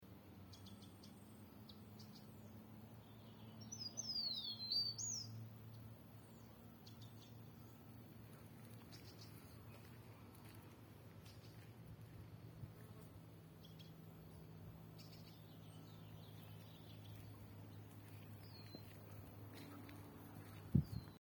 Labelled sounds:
Lesser Goldfinch (Spinus psaltria)
- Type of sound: call
- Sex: female
- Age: adult
- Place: Alto Barrantes, Santiago, San Ramón, Provincia de Alajuela, Costa Rica
- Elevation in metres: 1173
- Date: 2021-07-04 6:22